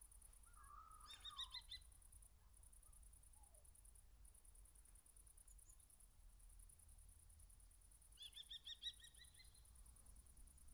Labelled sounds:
Common Kestrel (Falco tinnunculus)
- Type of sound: song
- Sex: male
- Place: Arrondissement de Toul (near Vannes-le-Châtel), Meurthe-et-Moselle, Grand Est, France
- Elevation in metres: 280
- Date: 2021-09-27 18:00